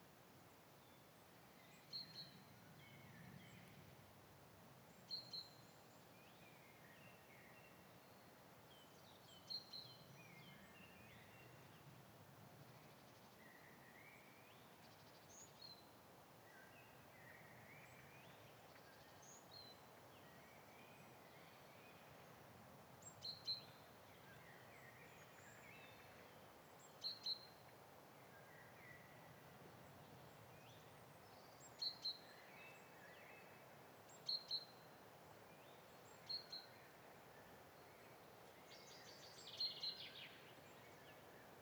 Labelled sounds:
Great Tit (Parus major)
- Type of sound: call